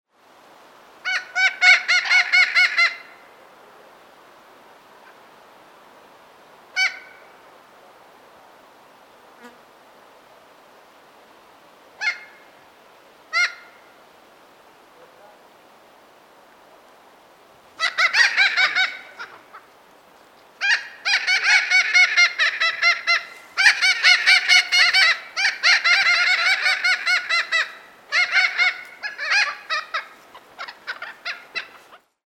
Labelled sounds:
Thick-billed Parrot (Rhynchopsitta pachyrhyncha)
- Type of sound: call
- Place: Sra. Madre Occidental near Madera, Chihuahua, Mexico
- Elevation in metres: 2350
- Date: 2011-06-25 12:32
- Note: Perched calls from a pair at their nest cavity